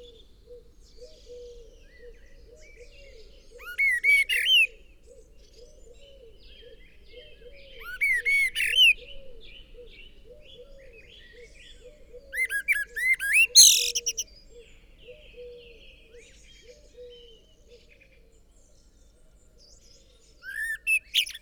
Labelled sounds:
Common Blackbird (Turdus merula)
- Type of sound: song